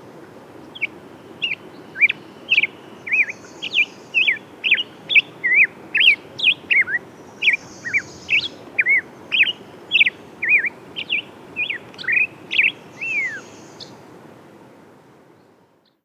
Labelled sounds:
Black-headed Grosbeak (Pheucticus melanocephalus)
- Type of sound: song